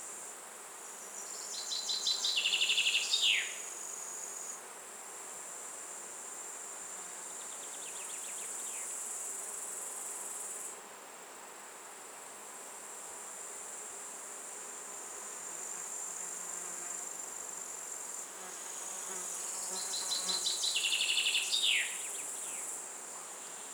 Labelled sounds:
Common Chaffinch (Fringilla coelebs)
- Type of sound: song